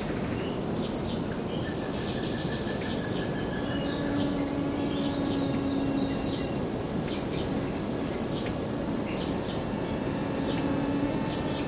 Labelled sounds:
Common Bush Tanager (Chlorospingus flavopectus)